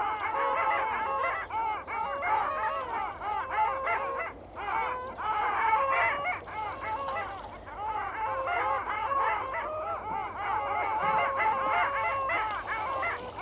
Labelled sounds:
Long-tailed Duck (Clangula hyemalis)
- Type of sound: song